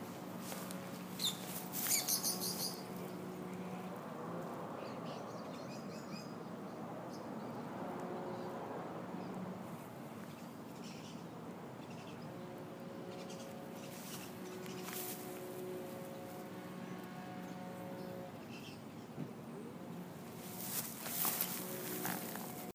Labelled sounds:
Rosy-faced Lovebird (Agapornis roseicollis)
- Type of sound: call